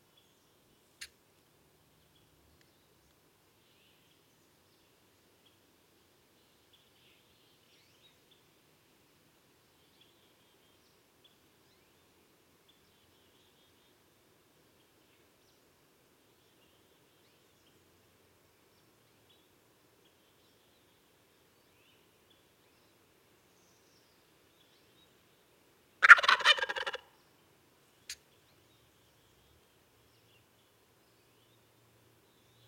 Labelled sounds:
Wild Turkey (Meleagris gallopavo)
- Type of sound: song